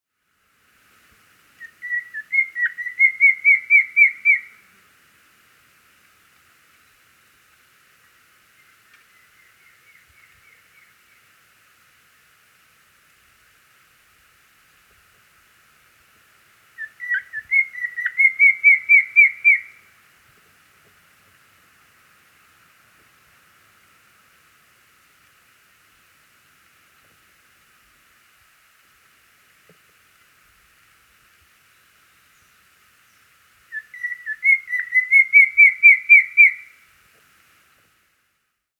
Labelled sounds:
White-browed Antpitta (Hylopezus ochroleucus)
- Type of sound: song
- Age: adult
- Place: Araripe, Ceará, Brazil
- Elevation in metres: 850
- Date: 2019-10-22 06:30